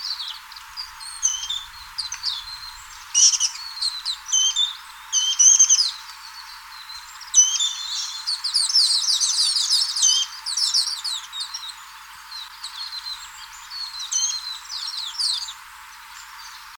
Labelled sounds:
Reunion Grey White-eye (Zosterops borbonicus)
- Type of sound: call